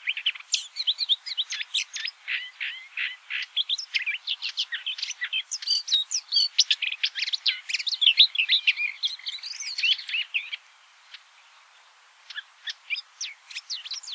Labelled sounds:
Paddyfield Warbler (Acrocephalus agricola)
- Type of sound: subsong